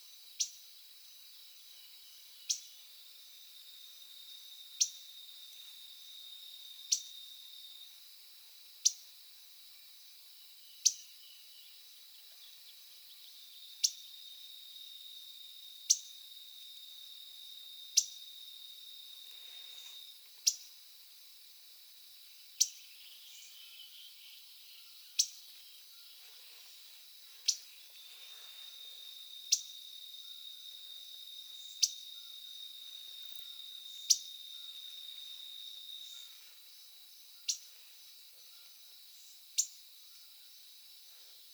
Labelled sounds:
Varied Bunting (Passerina versicolor)
- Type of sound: call